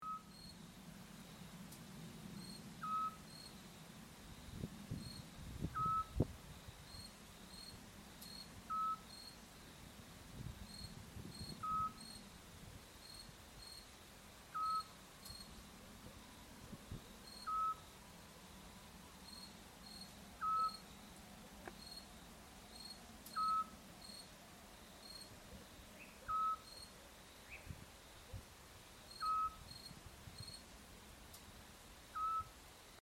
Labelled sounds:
Eurasian Scops Owl (Otus scops)
- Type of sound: song
- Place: Mt. Subasio Regional Park, Umbria Region, Italy
- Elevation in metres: 600
- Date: 2015-05-15 21:30
- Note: An individual singing by night in the small town of Colfulignato